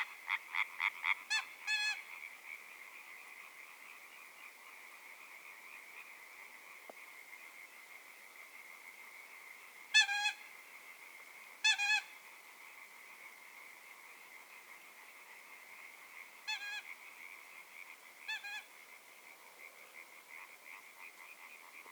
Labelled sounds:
Eurasian Coot (Fulica atra)